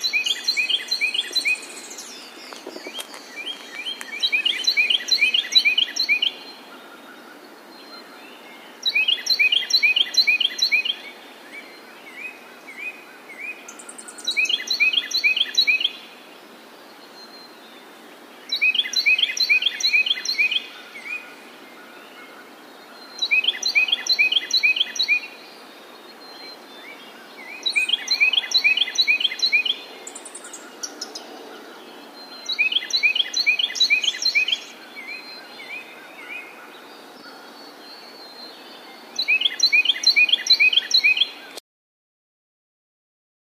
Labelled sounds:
Carolina Wren (Thryothorus ludovicianus)